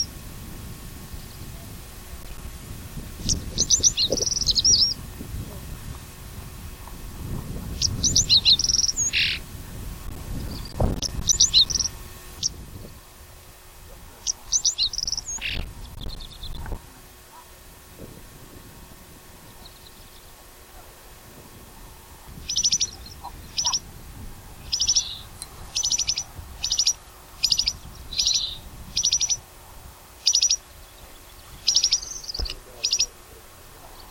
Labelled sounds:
Robin Accentor (Prunella rubeculoides)
- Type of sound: song
- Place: Hainan, Qinghai, China
- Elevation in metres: 3900
- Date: 2014-07-04 16:00